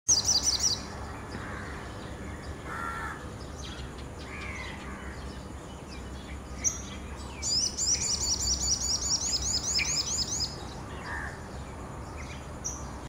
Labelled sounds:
Olive-backed Sunbird (Cinnyris jugularis)
- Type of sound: song
- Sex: male
- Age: adult
- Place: Sekinchan, Selangor, Malaysia
- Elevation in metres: 10
- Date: 2021-03-14 07:30